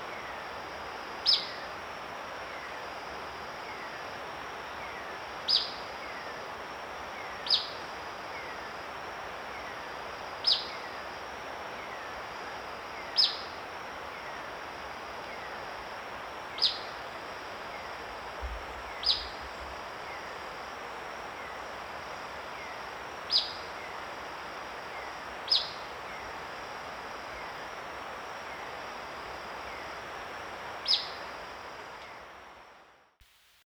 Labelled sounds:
Ornate Flycatcher (Myiotriccus ornatus)
- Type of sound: song